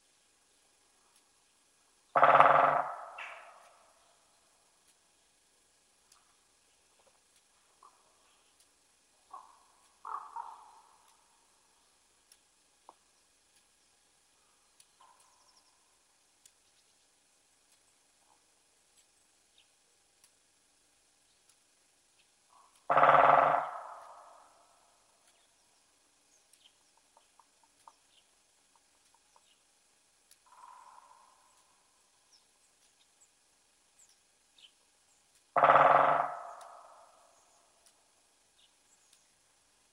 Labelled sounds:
Great Spotted Woodpecker (Dendrocopos major)